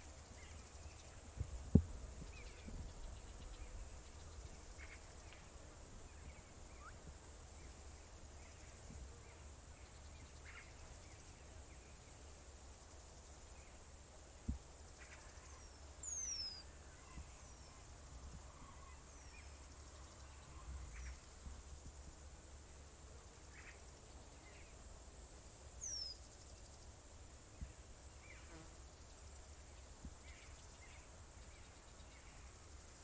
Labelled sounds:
White-crowned Penduline Tit (Remiz coronatus)
- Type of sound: call